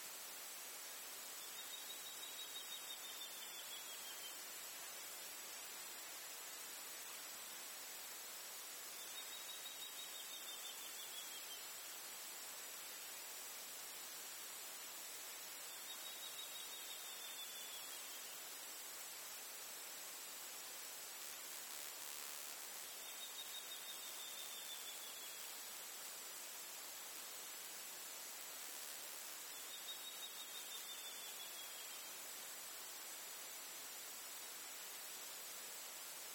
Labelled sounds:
Black-faced Antbird (Myrmoborus myotherinus)
- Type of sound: song
- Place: Tabajara, Rondônia, Brazil
- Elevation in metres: 100
- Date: 2022-03-22 06:18
- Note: Terra firme rain forest